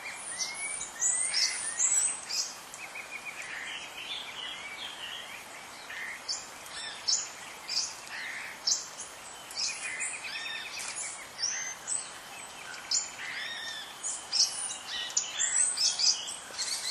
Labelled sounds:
Violaceous Euphonia (Euphonia violacea)
- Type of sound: song